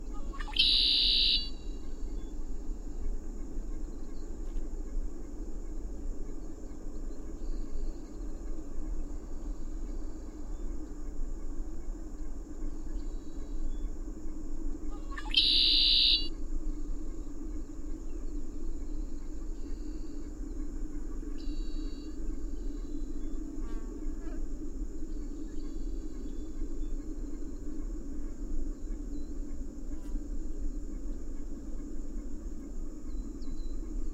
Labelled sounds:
Red-winged Blackbird (Agelaius phoeniceus)
- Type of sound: song
- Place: Minatitlan, refineria de SAnta Alejandrina, Veracruz, Mexico
- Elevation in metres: 40
- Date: 2015-07-14 09:00